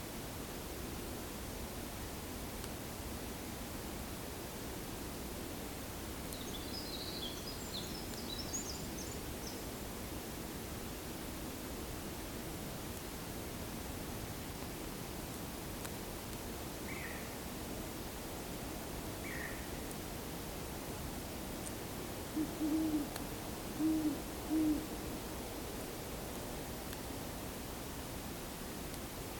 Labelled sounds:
Winter Wren (Troglodytes hiemalis)
- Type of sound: song